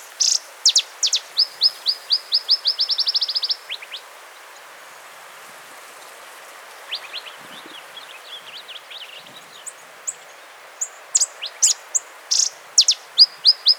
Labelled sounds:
Botteri's Sparrow (Peucaea botterii)
- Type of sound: song